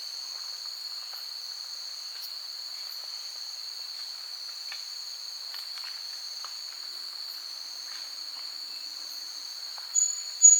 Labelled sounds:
Rufous Fantail (Rhipidura rufifrons)
- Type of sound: song